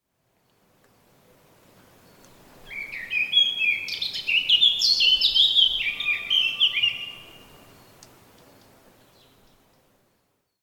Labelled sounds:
Eurasian Blackcap (Sylvia atricapilla)
- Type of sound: song
- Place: Fara San Martino, Provincia di Chieti, Abruzzo, Italy
- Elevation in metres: 440
- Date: 2022-08-16 06:00
- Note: Singing from a small garden in the town of Fara